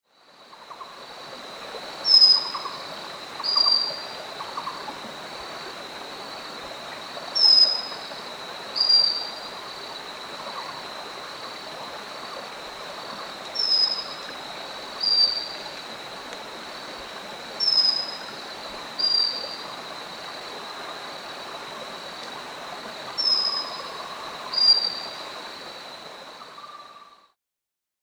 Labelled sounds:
Pygmy Cupwing (Pnoepyga pusilla)
- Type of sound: song
- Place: Ta Nung Valley, Vietnam
- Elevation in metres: 1400